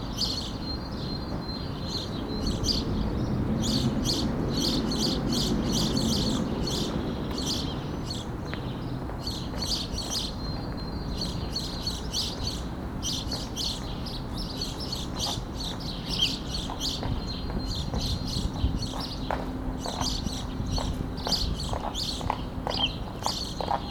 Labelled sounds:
House Sparrow (Passer domesticus)
- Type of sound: song